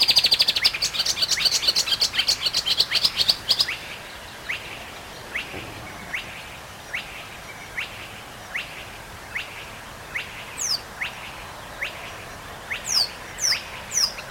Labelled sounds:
Marsh Warbler (Acrocephalus palustris)
- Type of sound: song